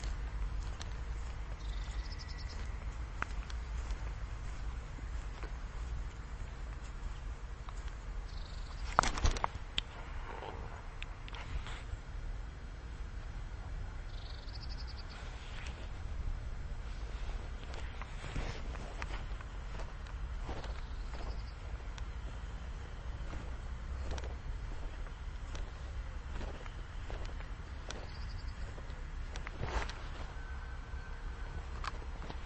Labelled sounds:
Eurasian Blue Tit (Cyanistes caeruleus)
- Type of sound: call
- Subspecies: caeruleus
- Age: adult
- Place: Gmina Kęty (near Kęty), Powiat oświęcimski, Małopolskie, Poland
- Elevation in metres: 280
- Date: 2022-03-22 13:45